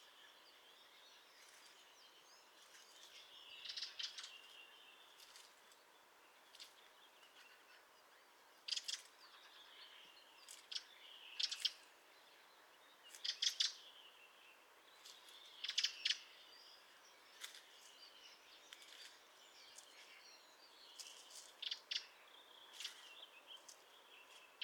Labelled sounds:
Redwing (Turdus iliacus)